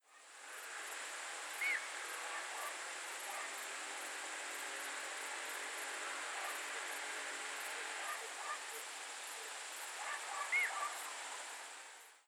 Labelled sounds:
Little Bittern (Ixobrychus minutus)
- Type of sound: flight call
- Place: Gmina Limanowa (near Limanowa), limanowski, małopolskie, Poland
- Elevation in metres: 480
- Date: 2019-08-05 00:27